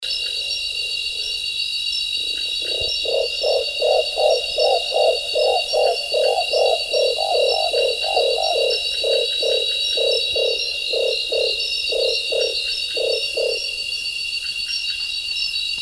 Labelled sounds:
New Ireland Boobook (Ninox variegata)
- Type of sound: song?
- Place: New Ireland, Bismarck Archipelago, Papua New Guinea
- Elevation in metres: 750
- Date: 2008-09-07 18:00